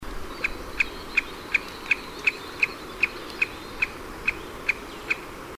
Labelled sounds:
Brown-fronted Woodpecker (Dendrocoptes auriceps)
- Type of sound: call
- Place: pangot uttarakhand, India
- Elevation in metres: 2000
- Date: 2012-05-17